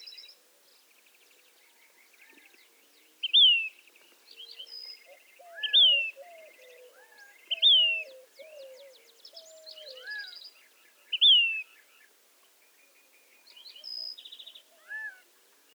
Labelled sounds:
Say's Phoebe (Sayornis saya)
- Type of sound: song